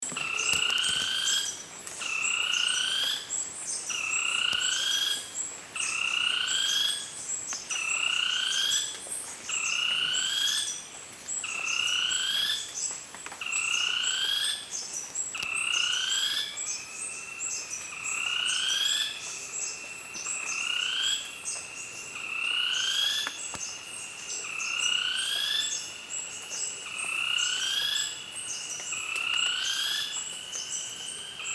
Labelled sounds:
Spillmann's Tapaculo (Scytalopus spillmanni)
- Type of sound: subsong
- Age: adult
- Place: Mindo, Pichincha, Ecuador
- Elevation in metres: 2050
- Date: 2020-03-14 08:30